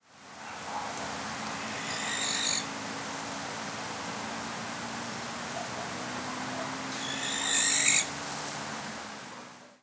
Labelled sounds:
Western Barn Owl (Tyto alba)
- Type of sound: flight call
- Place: São Pedro (near Faro), Faro, Faro, Portugal
- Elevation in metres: 10
- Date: 2019-11-21 20:43